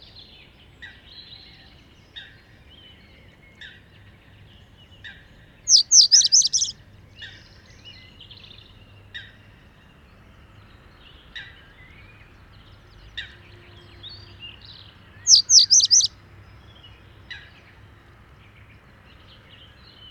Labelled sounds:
Common Reed Bunting (Emberiza schoeniclus)
- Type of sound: song